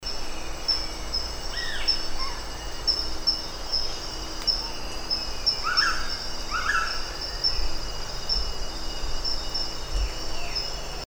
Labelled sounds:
Blue-winged Pitta (Pitta moluccensis)
- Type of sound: song
- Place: Ulu Mudah, Kedah (nr Earth Lodge), Malaysia
- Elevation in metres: 125
- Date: 2011-11-13 06:40
- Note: one song phrase. The pitta alarm note at the beginning is probably Hooded Pitta